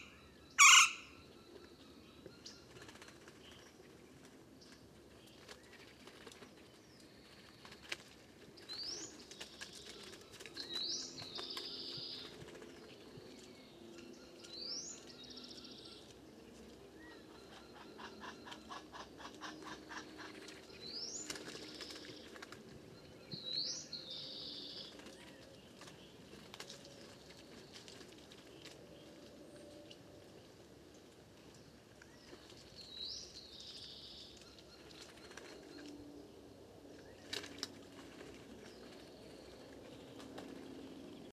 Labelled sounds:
Gila Woodpecker (Melanerpes uropygialis)